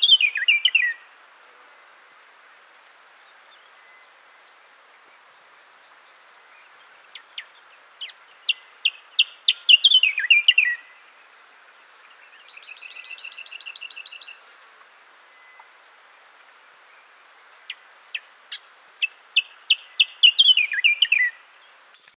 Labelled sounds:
Moustached Grass Warbler (Melocichla mentalis)
- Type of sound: song